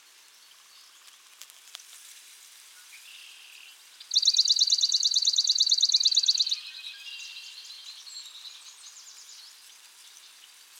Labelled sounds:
Swamp Sparrow (Melospiza georgiana)
- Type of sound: song